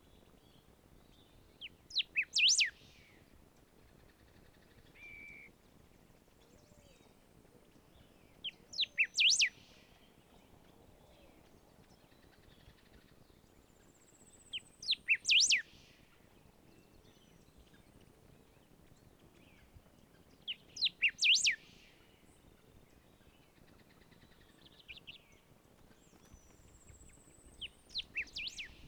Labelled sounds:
Golden-billed Saltator (Saltator aurantiirostris)
- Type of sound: song